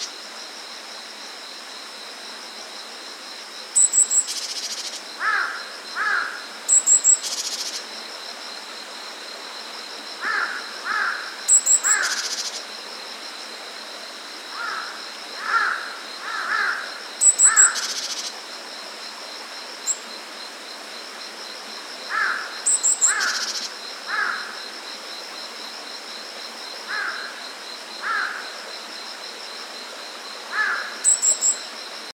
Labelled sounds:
Japanese Tit (Parus minor)
- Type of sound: call